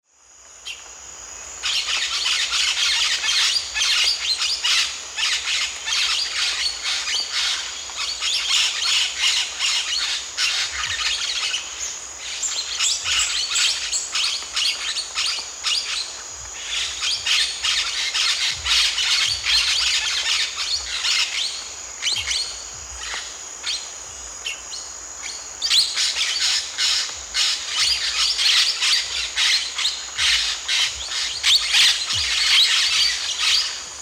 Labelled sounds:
Blue-headed Parrot (Pionus menstruus)
- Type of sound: call, song
- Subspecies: rubrigularis
- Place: Esmeraldas: Playa de Oro, foothill zone ca. 7 km E of village, Río Santiago, Ecuador
- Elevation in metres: 60